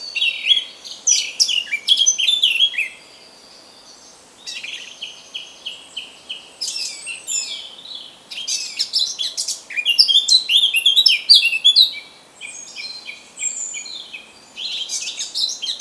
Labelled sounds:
Eurasian Blackcap (Sylvia atricapilla)
- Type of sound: song